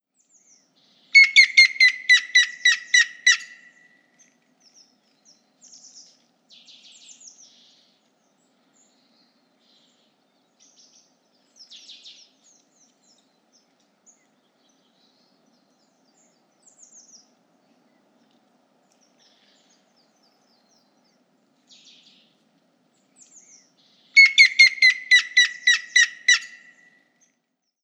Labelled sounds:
Grey-headed Woodpecker (Picus canus)
- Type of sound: call
- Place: Baggböle, Umeå, Västerbottens län, Sweden
- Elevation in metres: 10
- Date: 2022-03-31 09:00